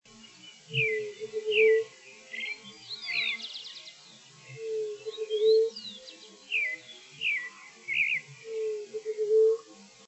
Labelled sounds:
Yungas Dove (Leptotila megalura)
- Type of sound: call, song
- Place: Las Lajas, Catamarca, Argentina
- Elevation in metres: 1200
- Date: 2005-11-20 18:30
- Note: Calls of one dove perched low in Fagara coco woodland